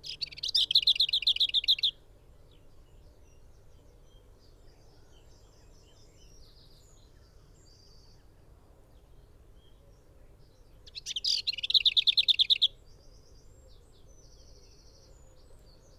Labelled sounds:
Lesser Whitethroat (Curruca curruca)
- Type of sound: song